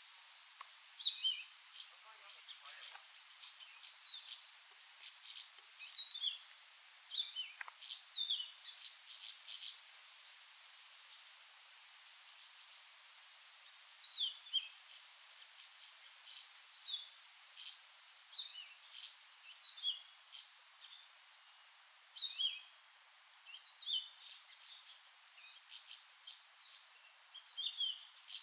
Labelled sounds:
Streaked Bulbul (Ixos malaccensis)